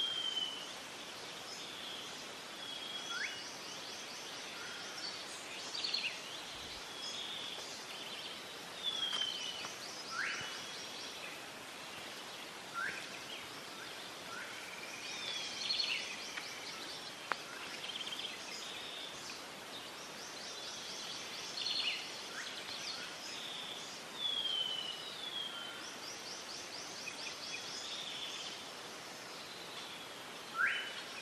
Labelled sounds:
Pale-browed Tinamou (Crypturellus transfasciatus)
- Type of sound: song